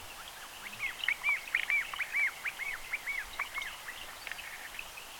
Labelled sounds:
Jameson's Snipe (Gallinago jamesoni)
- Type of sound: song
- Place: Loja: Acanamá, Ecuador
- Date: 2010-12-31